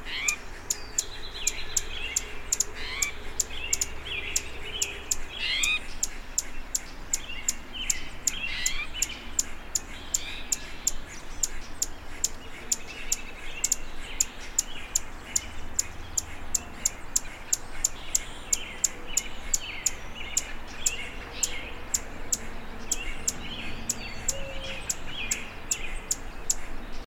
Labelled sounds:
Anna's Hummingbird (Calypte anna)
- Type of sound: adult female Recorded on a Marantz PMD661 recorder using a Sennheiser ME66 microphone. playback-used:no